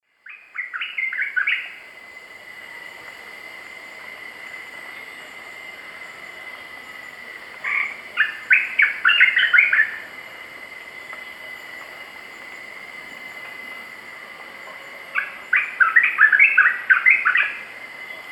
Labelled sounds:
Stripe-throated Bulbul (Pycnonotus finlaysoni)
- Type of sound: song
- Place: U Trail, Khao Nor Chu Chi, Thailand
- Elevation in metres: 60
- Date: 2014-05-16 08:00